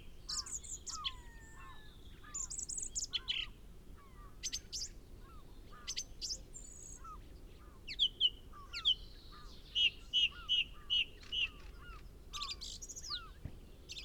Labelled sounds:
Song Thrush (Turdus philomelos)
- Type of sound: song